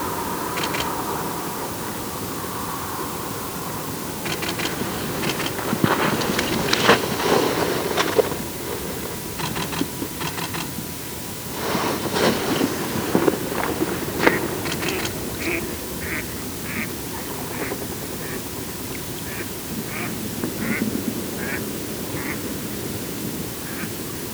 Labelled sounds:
Mallard (Anas platyrhynchos)
- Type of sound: alarm call, call, flight call
- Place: Dankarvågen (near Kvaløyvågen), Tromsø, Troms og Finnmark, Norway
- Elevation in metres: 0
- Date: 2021-03-13 09:30